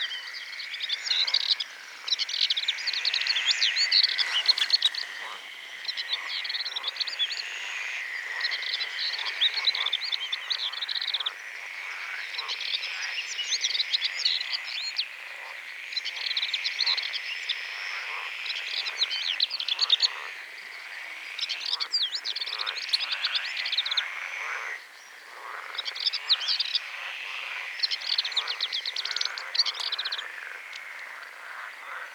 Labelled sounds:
Marmora's Warbler (Curruca sarda)